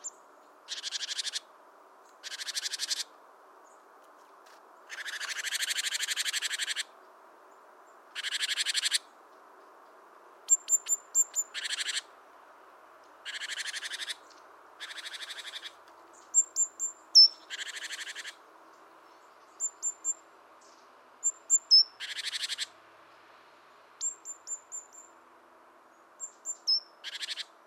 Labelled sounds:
Great Tit (Parus major)
- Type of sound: call